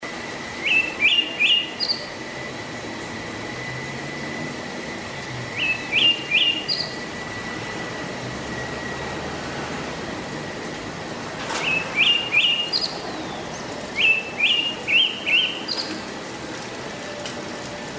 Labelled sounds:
Chiguanco Thrush (Turdus chiguanco)
- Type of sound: song
- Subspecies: conradi
- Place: Hoya de Loja - Área Urbana, Ecuador
- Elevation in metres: 2100
- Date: 2012-10-13 08:00
- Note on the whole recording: Recorded for several days in the same place (downtown), this bird is very well adapted to the city